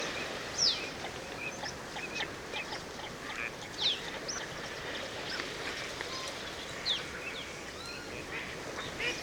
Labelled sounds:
Northern Shoveler (Spatula clypeata)
- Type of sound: flight call
- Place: Saulgé, Vienne, Aquitaine-Limousin-Poitou-Charentes, France
- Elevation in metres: 130
- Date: 2021-01-17 09:00